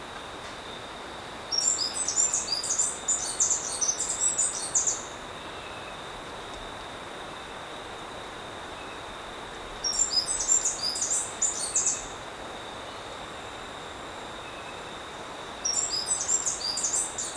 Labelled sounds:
Andean Emerald (Uranomitra franciae)
- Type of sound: song